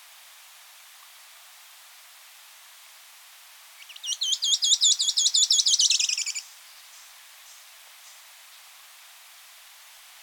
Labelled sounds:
Maquis Canastero (Asthenes heterura)
- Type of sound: song